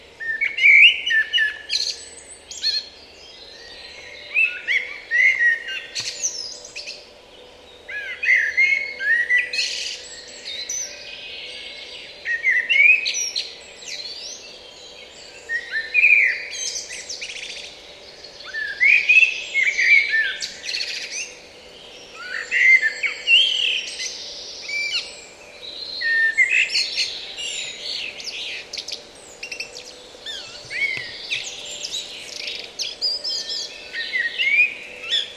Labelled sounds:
Common Blackbird (Turdus merula)
- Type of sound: alarm call, song
- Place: Hesse (near Bad Vilbel), Darmstadt, Hessen, Germany
- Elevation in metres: 150
- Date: 2019-05-12 12:00